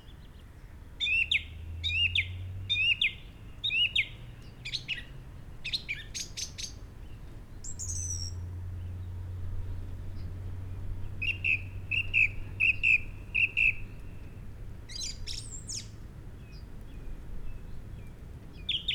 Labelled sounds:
Song Thrush (Turdus philomelos)
- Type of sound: song